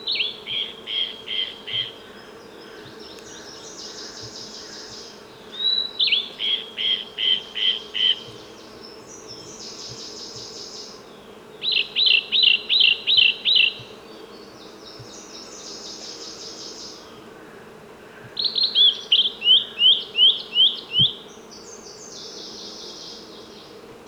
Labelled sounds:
Blue-and-white Flycatcher (Cyanoptila cyanomelana)
- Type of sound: song